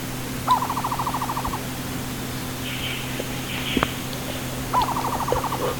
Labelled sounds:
Cocha Antshrike (Thamnophilus praecox)
- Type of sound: song
- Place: La Selva Lodge, Sucumbios/Napo, Ecuador
- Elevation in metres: 230
- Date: 1991-02-12